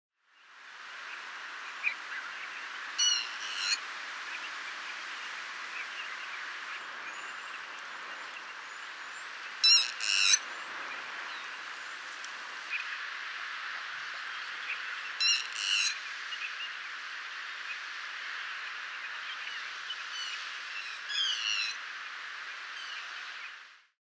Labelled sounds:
Yellow-wattled Lapwing (Vanellus malabaricus)
- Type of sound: call
- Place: Bokkapuram area, The Nilgiris County, Tamil Nadu, India
- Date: 2017-04-17 17:15